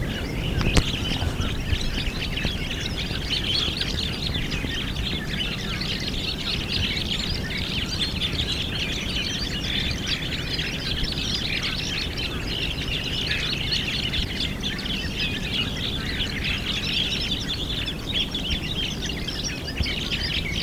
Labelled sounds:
Parrot Crossbill (Loxia pytyopsittacus)
- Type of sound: song